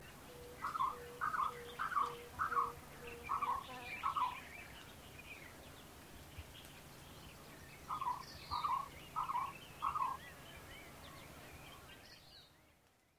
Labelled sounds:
White-crested Helmetshrike (Prionops plumatus)
- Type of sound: song
- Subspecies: plumatus
- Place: Orodara, Hauts-Bassins Region, Burkina Faso
- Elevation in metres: 500
- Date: 2017-10-22 14:00
- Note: A little group foraging in the wooded savannah